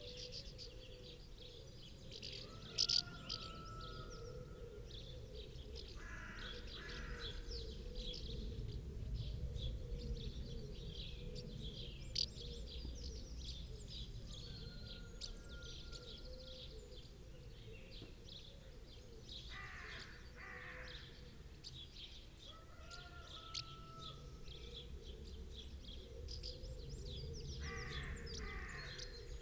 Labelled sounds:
Common House Martin (Delichon urbicum)
- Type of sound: flight call
- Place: Ryedale District (near Helperthorpe), North Yorkshire, England, United Kingdom
- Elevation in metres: 80
- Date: 2014-07-13 06:53